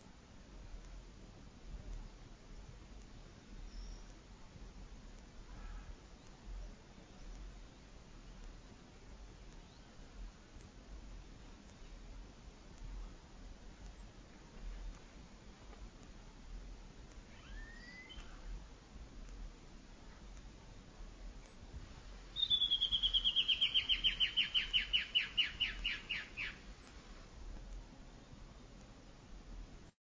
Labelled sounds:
White-bellied Antbird (Myrmeciza longipes)
- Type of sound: song